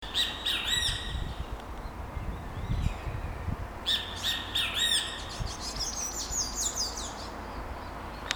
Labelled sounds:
Great Kiskadee (Pitangus sulphuratus)
- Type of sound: song
- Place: Saint-Laurent-du-Maroni, Saint Laurent Du Maroni, French Guiana
- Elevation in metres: 40
- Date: 2017-10-21 08:00
- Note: At the end, Thraupis palmarum